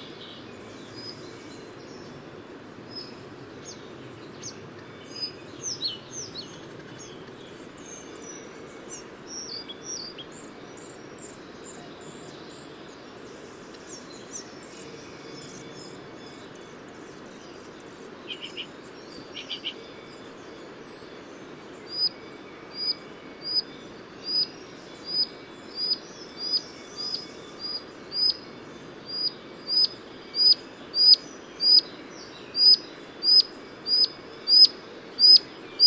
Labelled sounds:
Collared Flycatcher (Ficedula albicollis)